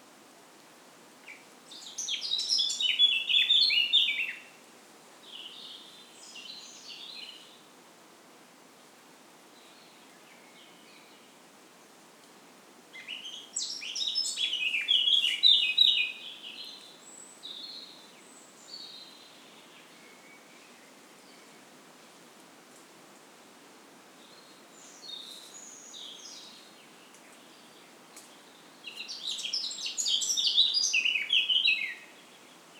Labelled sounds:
Eurasian Blackcap (Sylvia atricapilla)
- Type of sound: song